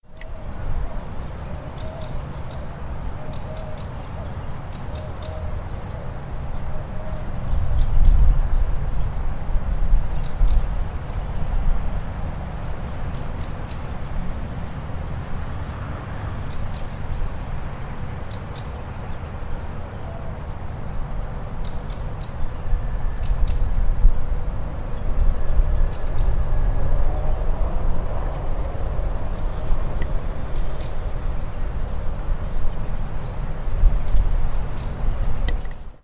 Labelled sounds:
Masked Shrike (Lanius nubicus)
- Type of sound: call
- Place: Mushreef Palace Gardens, United Arab Emirates
- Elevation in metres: 10
- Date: 2014-11-10 16:30
- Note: Bird calling from underneath canopy in small, shady city park. Bird is either a late passage migrant or, probably more likely, one that will over-winter locally